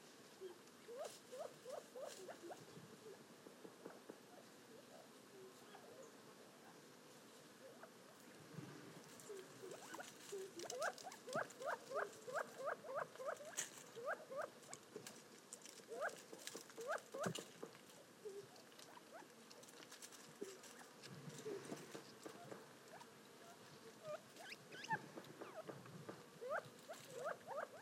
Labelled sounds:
Gambel's Quail (Callipepla gambelii)
- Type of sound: call